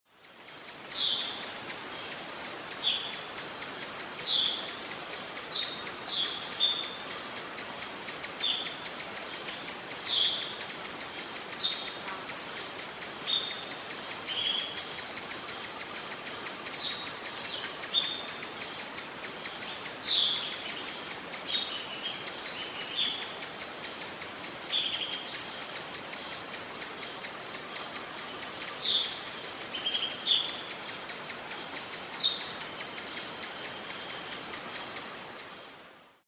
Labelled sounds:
Amazilia Hummingbird (Amazilis amazilia)
- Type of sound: call
- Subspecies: dumerilii
- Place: Hacienda La Clementina, Los Ríos, Ecuador
- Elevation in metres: 20
- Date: 2011-06-06 11:00